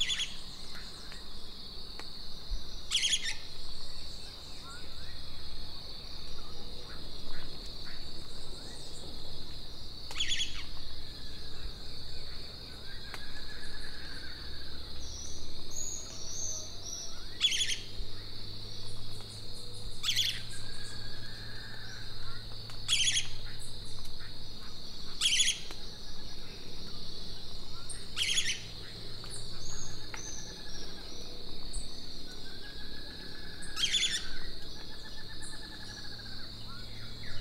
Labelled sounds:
Boat-billed Flycatcher (Megarynchus pitangua)
- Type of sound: song